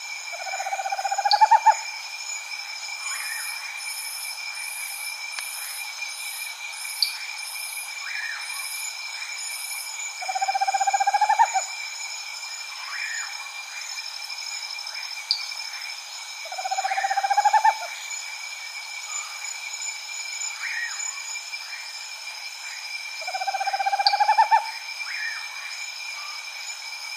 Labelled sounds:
Tropical Screech Owl (Megascops choliba)
- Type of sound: song
- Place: Reserva Ecológica de Guapi Açu (REGUA), RJ, Brazil
- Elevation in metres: 30
- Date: 2015-11-24 22:55